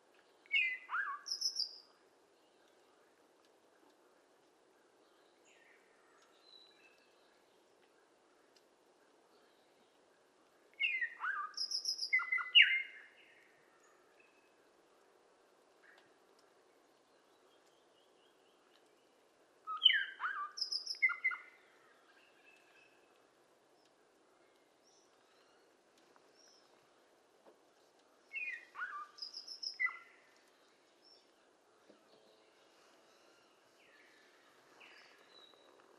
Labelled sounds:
Blue Mockingbird (Melanotis caerulescens)